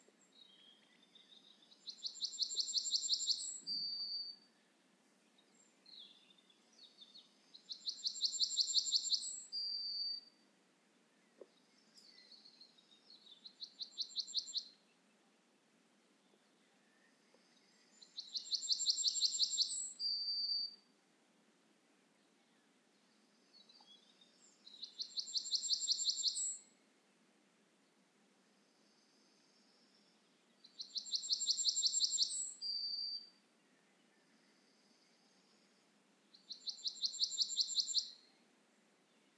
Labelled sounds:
Yellowhammer (Emberiza citrinella)
- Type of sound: alarm call, song
- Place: Oder-Spree (near Storkow (Mark)), Brandenburg, Germany
- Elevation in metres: 40
- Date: 2020-07-11 04:08